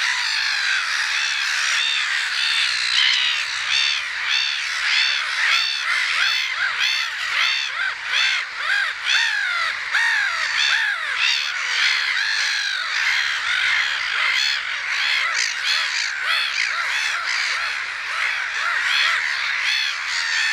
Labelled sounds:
Black-headed Gull (Chroicocephalus ridibundus)